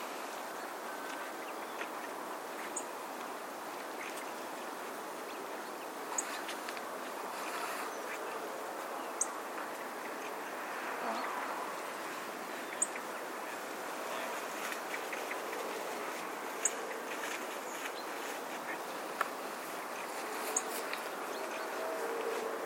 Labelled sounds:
Little Bunting (Emberiza pusilla)
- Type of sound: flight call
- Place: Heuvelland, West-Vlaanderen, Vlaanderen, Belgium
- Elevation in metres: 90
- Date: 2015-12-17 11:00